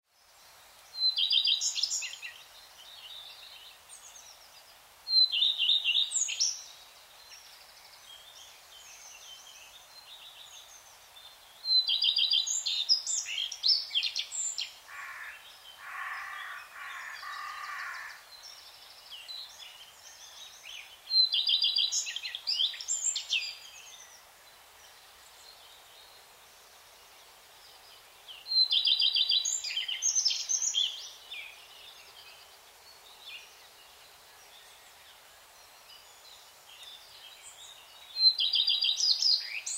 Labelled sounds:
Common Redstart (Phoenicurus phoenicurus)
- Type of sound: song
- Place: Klein Meijendel, Meijendel, Wassenaar, ZH, Netherlands
- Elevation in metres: 5
- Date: 2012-05-30 07:55